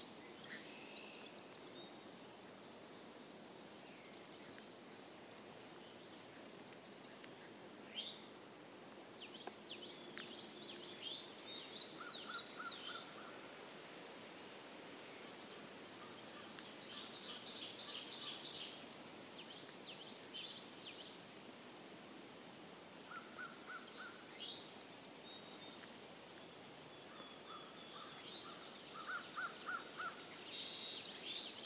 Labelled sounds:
Eastern Towhee (Pipilo erythrophthalmus)
- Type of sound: song